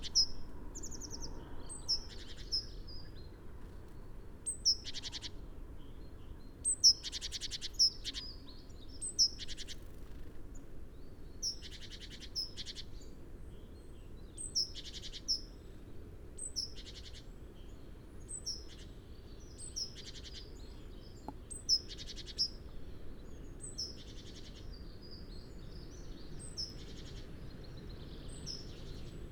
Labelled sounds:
Great Tit (Parus major)
- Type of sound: call